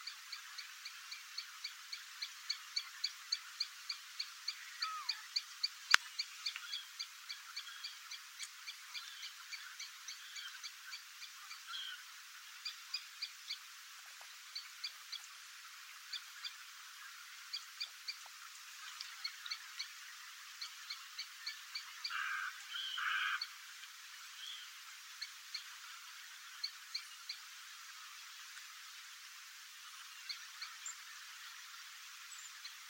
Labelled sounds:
Green Sandpiper (Tringa ochropus)
- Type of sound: alarm call
- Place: Jaruge, Općina Sikirevci, Brodsko-posavska županija, Croatia
- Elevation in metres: 80
- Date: 2021-09-07 17:30